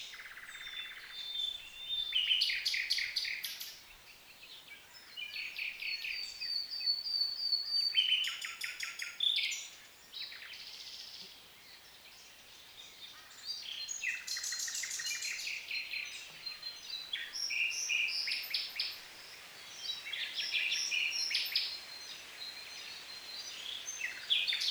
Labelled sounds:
Common Nightingale (Luscinia megarhynchos)
- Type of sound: song